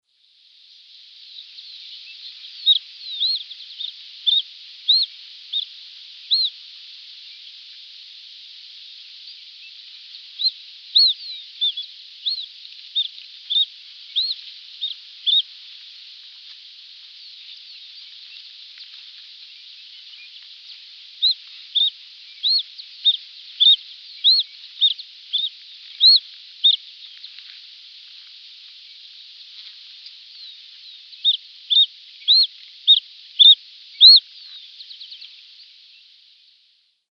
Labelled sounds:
White-bridled Finch (Melanodera melanodera)
- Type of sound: song
- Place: O'Higgins, Magallanes, XII Region, Chile
- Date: 2005-11-14